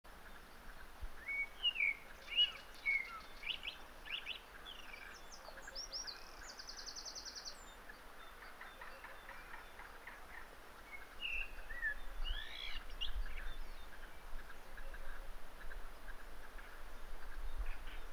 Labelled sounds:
Common Blackbird (Turdus merula)
- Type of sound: song
- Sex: male
- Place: río jándula, sierra de andújar, jaén, andalucía, Spain
- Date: 2017-03-17